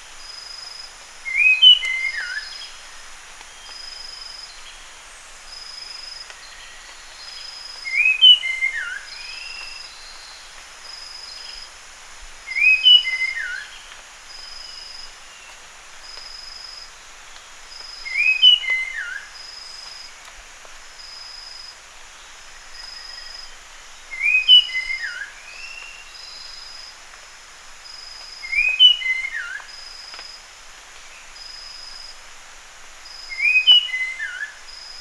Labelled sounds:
White-necked Babbler (Stachyris leucotis)
- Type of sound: song